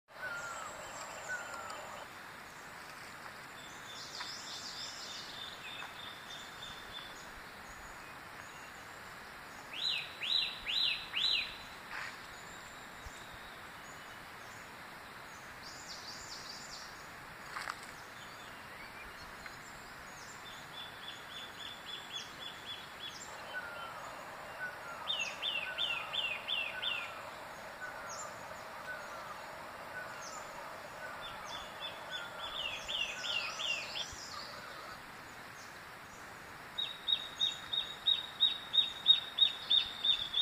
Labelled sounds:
Himalayan Cutia (Cutia nipalensis)
- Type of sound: call
- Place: Mishmi Hills, below Mayodia Guest House & IB, Arunachal Pradesh, India
- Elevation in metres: 2400
- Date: 2017-05-03 08:00
- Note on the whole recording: Was the recording modified significantly? No Habitat: High tree Behavior: Not much movement, Still for a few minutes with continuous call Plumage: Normal Sex: Female Anything else that may have affected the bird's singing behavior: Bright light after sudden short spell of rain